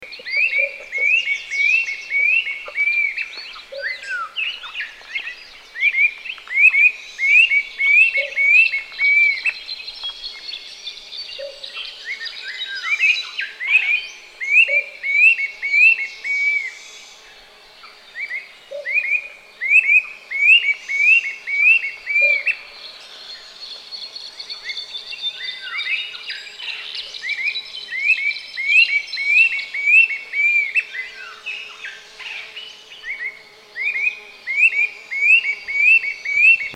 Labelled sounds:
Bright-rumped Attila (Attila spadiceus)
- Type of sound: song
- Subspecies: flammulatus
- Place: NE slope Volcan de Fuego, Jalisco, Mexico
- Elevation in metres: 1750
- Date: 2015-04-05 06:23